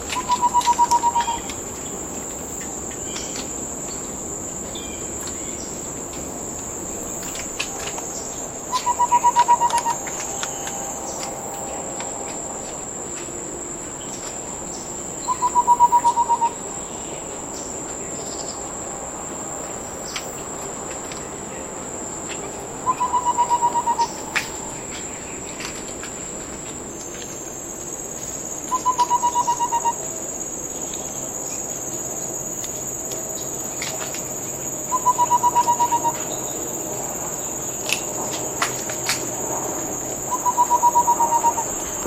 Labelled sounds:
Chestnut-winged Babbler (Cyanoderma erythropterum)
- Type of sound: song